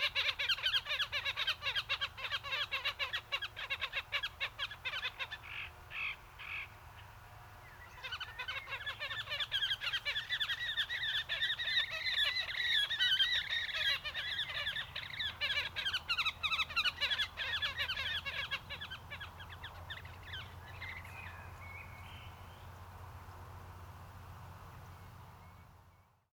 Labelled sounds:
Horned Grebe (Podiceps auritus)